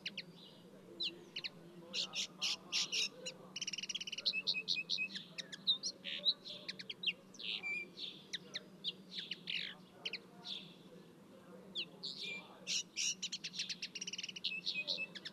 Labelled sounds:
Common Linnet (Linaria cannabina)
- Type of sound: song